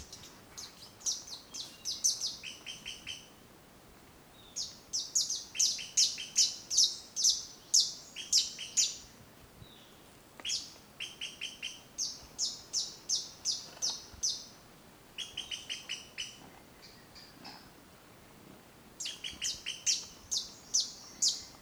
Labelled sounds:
Brown Violetear (Colibri delphinae)
- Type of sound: song